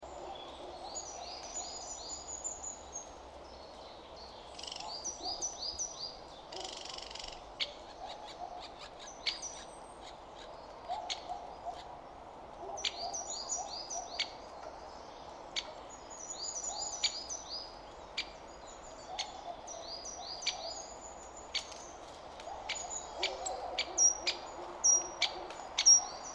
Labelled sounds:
Great Spotted Woodpecker (Dendrocopos major)
- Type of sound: alarm call, call
- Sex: male
- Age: adult
- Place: Sisalde, Ames, A Coruña, Galicia, Spain
- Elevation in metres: 30
- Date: 2023-01-29 11:30
- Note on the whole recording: Conflict on a pine top between a male Great spotted woodpecker, a Spotless starling, a Firecrest , a Short-toed treecreeper and a Jay. At the end all uttering alarm calls at time